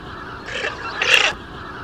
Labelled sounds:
Common Pochard (Aythya ferina)
- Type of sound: call
- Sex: female
- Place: Lexmond, Vijfheerenlanden, Utrecht, Netherlands
- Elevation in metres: 0
- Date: 2022-03-13 9:00
- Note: Call given by single female just before landing